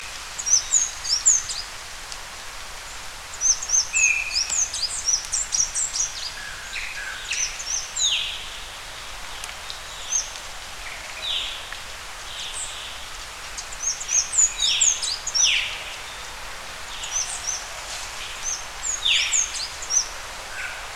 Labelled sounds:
Chestnut-vented Conebill (Conirostrum speciosum)
- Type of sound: ID certainty 95%. (Archiv. tape 371 side A track 14 seq. C)